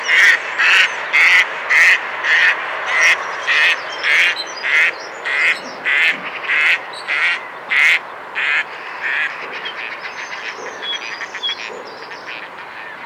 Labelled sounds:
Gadwall (Mareca strepera)
- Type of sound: flight call
- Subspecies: strepera
- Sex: female, male
- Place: Val-de-Reuil, Eure, Normandie, France
- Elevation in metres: 10
- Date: 2018-01-02 08:00